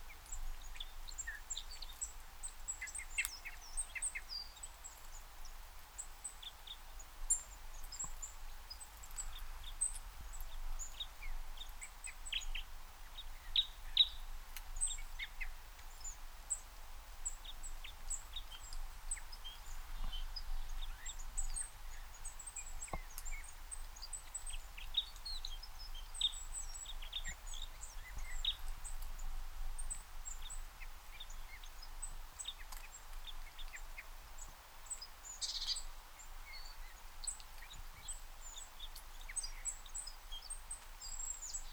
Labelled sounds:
Red Crossbill (Loxia curvirostra)